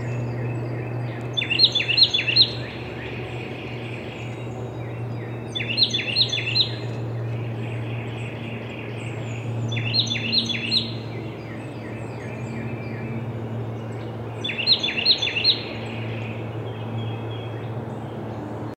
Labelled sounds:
Carolina Wren (Thryothorus ludovicianus)